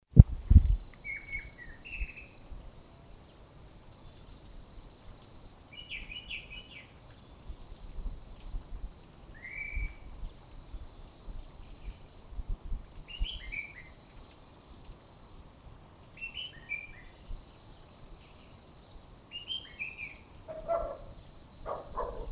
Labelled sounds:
Grey-winged Blackbird (Turdus boulboul)
- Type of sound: song
- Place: Tashiding, West Sikkim, India
- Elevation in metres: 1400
- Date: 2017-05-29 05:33